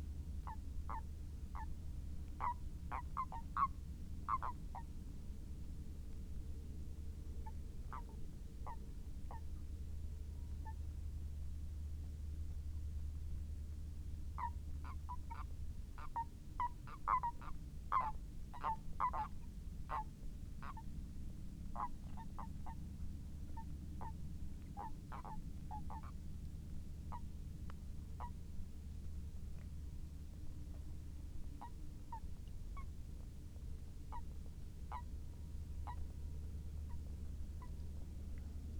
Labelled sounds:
Common Toad (Bufo bufo)
- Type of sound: advertisement call